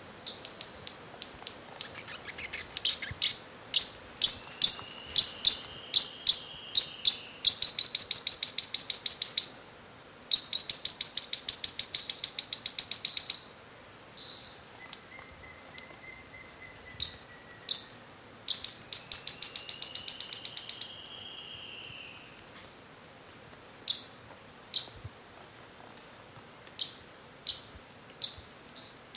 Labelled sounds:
Yellow-lored Tody-Flycatcher (Todirostrum poliocephalum)
- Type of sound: song